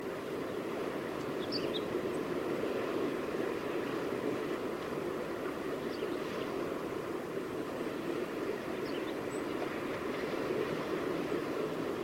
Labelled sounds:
Woodlark (Lullula arborea)
- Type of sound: call
- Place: Landsort, Sweden
- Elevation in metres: 60
- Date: 2012-10-22
- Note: Calls from a migrant bird high overhead